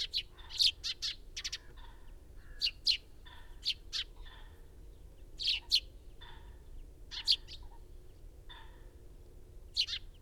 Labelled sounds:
Eurasian Tree Sparrow (Passer montanus)
- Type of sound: call